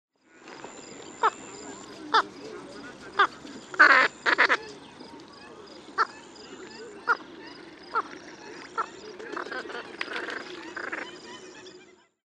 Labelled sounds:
Squacco Heron (Ardeola ralloides)
- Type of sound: call
- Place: Lake Awassa, Ethiopia
- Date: 2015-12-16 17:00